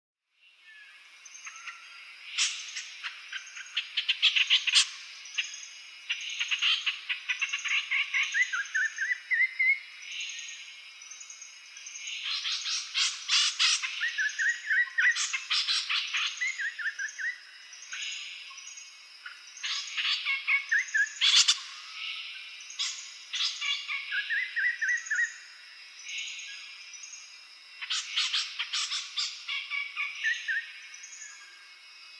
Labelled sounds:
Ochraceous Bulbul (Alophoixus ochraceus)